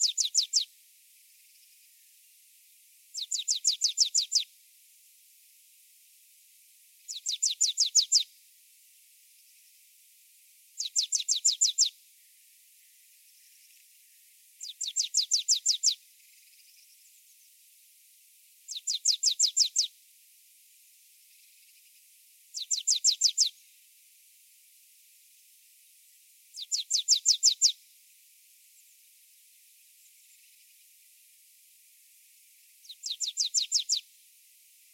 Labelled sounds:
Marsh Tit (Poecile palustris)
- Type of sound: song